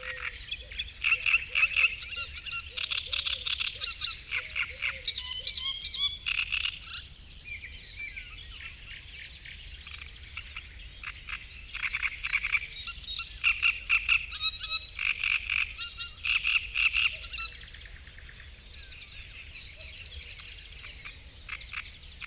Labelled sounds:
Marsh Frog (Pelophylax ridibundus)
- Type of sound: advertisement call